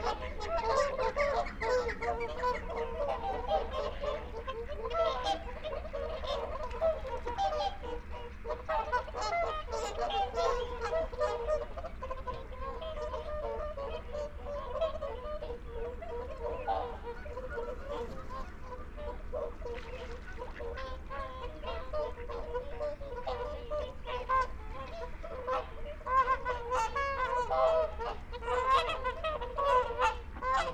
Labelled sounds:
Whooper Swan (Cygnus cygnus)